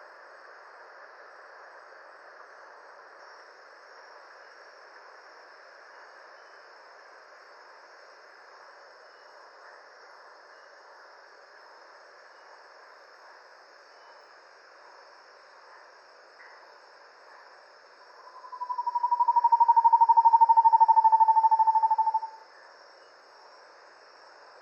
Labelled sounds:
Foothill Screech Owl (Megascops roraimae)